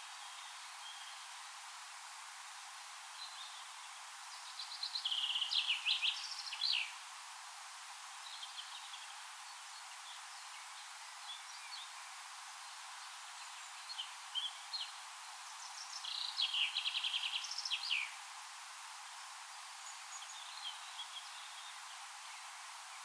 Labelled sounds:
Common Chaffinch (Fringilla coelebs)
- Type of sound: song